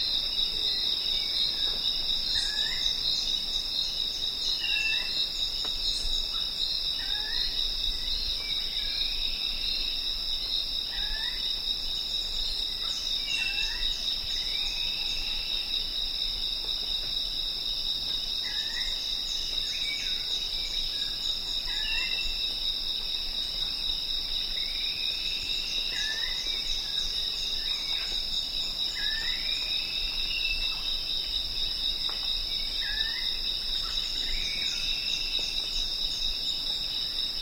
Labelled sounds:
Ruddy Foliage-gleaner (Clibanornis rubiginosus)
- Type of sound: song
- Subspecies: sasaimae
- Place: Otanche, Boyacá, Otanche, La Ye, Serranía de las Quinchas, Colombia
- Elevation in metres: 1450
- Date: 2006-01-07 6:12